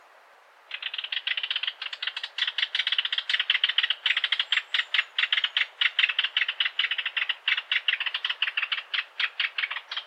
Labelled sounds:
Plain-tailed Wren (Pheugopedius euophrys)
- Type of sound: call
- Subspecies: longipes
- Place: Cuyuja (near Mospa), Quijos, Napo, Ecuador
- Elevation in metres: 2800
- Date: 2016-02-01 09:30